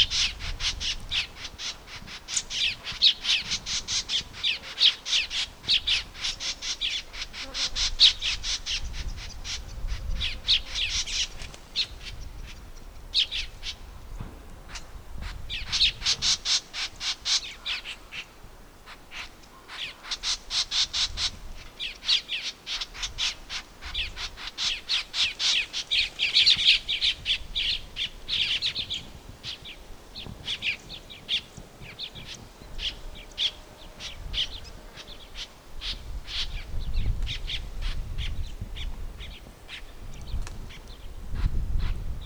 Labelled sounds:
Red-headed Finch (Amadina erythrocephala)
- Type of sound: call